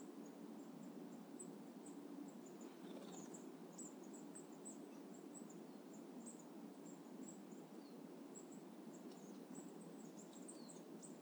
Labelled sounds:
Marsh Tit (Poecile palustris)
- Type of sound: call